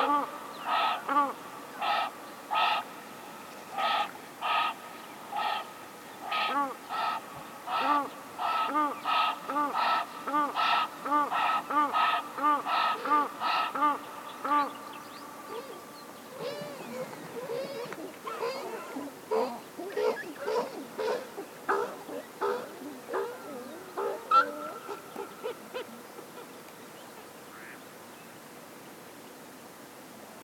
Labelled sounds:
African Sacred Ibis (Threskiornis aethiopicus)
- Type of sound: call